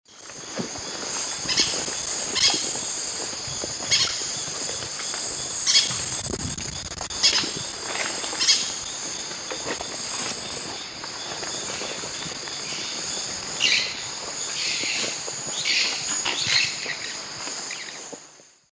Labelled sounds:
Maroon-tailed Parakeet (Pyrrhura melanura)
- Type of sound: flight call
- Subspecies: melanura
- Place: Orellana: Right (s) bank Río Napo opposite 'La Selva Lodge' and 'Sacha Lodge', Ecuador
- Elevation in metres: 235
- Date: 2003-04-09 14:00